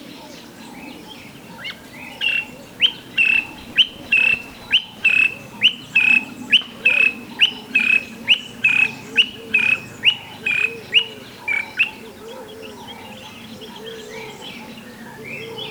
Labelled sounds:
Greater Honeyguide (Indicator indicator)
- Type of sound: song
- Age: adult
- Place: West Kanyada (near Rodi Kopany), Asego, Homa Bay County, Kenya
- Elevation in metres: 1400
- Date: 2023-06-04 07:00